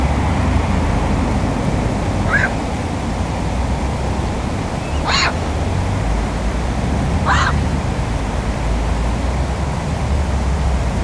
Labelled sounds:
Black-headed Gull (Chroicocephalus ridibundus)
- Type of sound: nocturnal flight call
- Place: Ireland (near Ballyvoge), Cork, County Cork, Ireland
- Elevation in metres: 50
- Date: 2021-09-04 02:00